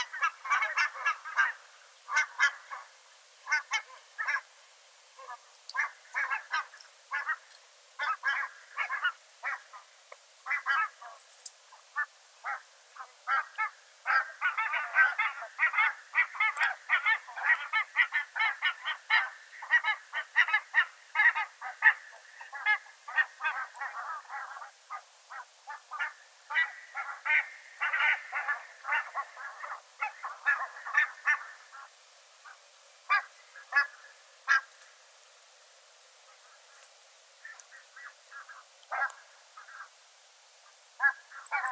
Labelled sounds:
Barnacle Goose (Branta leucopsis)
- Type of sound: flight call